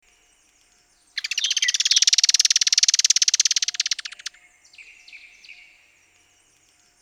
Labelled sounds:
Bahama Yellowthroat (Geothlypis rostrata)
- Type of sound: call
- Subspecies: tanneri
- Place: The Y, South Abaco, Bahamas
- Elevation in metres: 10
- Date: 2016-05-19 17:40
- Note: rattle calls from the same bird as in XC331608, in response to playback